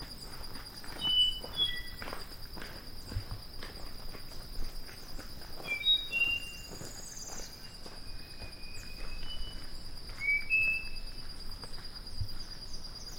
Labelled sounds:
Slaty-backed Nightingale-Thrush (Catharus fuscater)
- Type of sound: song
- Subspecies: fuscater
- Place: Corona de Oro Road, Molleturo, Cuenca, Azuay, Ecuador
- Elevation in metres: 1100
- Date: 2020-02-13 08:22